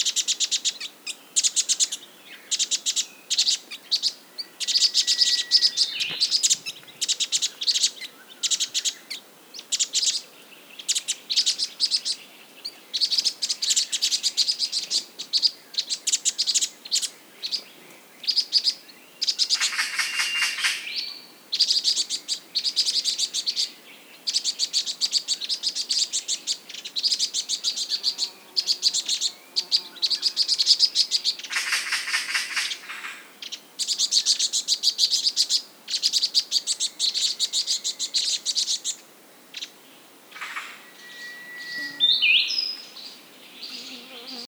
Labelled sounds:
Vinous-throated Parrotbill (Sinosuthora webbiana)
- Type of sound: call